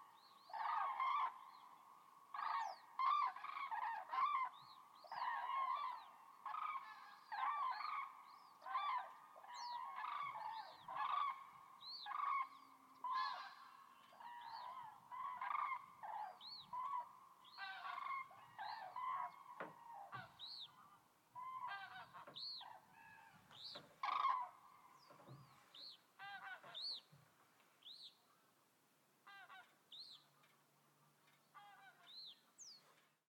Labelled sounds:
Common Crane (Grus grus)
- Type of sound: flight call